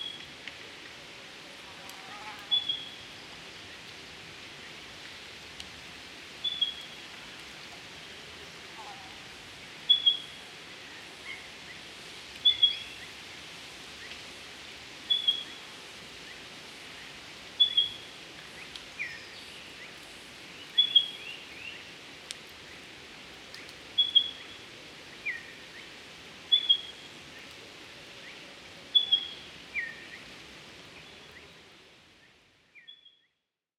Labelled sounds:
Spotted Pardalote (Pardalotus punctatus)
- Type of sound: song